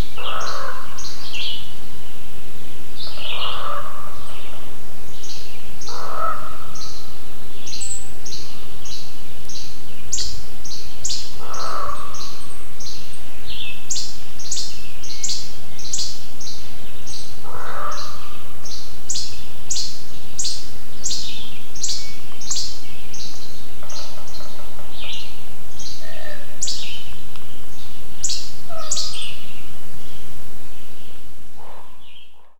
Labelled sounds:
Least Flycatcher (Empidonax minimus)